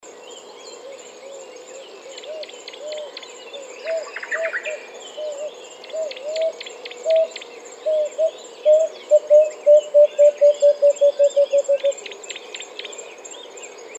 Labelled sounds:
Emerald-spotted Wood Dove (Turtur chalcospilos)
- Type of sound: song
- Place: Gwabi River Lodge, Chirundu, Southern Province, Zambia
- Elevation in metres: 400
- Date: 2021-12-23